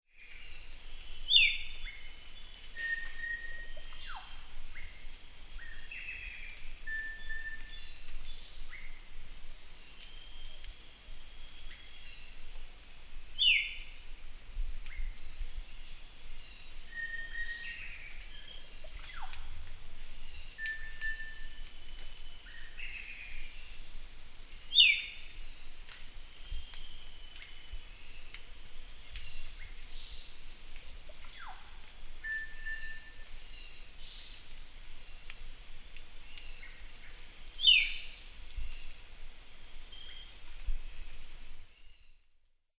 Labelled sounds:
Ochre-breasted Antpitta (Grallaricula flavirostris)
- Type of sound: song
- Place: Wildsumaco, 5km NW Guagua Sumaco, Napo, Ecuador
- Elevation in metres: 1530
- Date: 2012-06-13 17:45